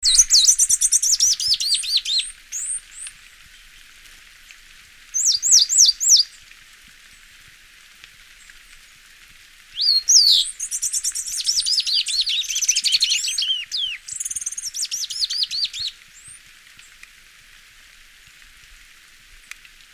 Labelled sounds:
Tricolored Brushfinch (Atlapetes tricolor)
- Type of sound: song
- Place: Urubamba, Cuzco, Peru
- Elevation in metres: 2400
- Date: 2016-09-25 13:30